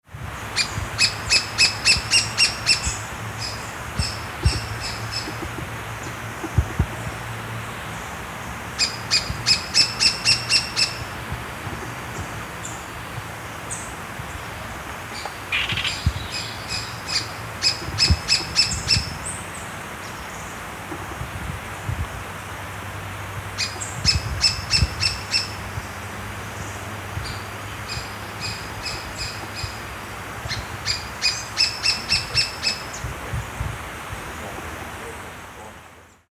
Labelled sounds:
Uniform Treehunter (Thripadectes ignobilis)
- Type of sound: song
- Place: El Oro: Reserva Buenaventura 9 km WNW Piñas, Ecuador
- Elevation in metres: 900
- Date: 2000-04-26 08:45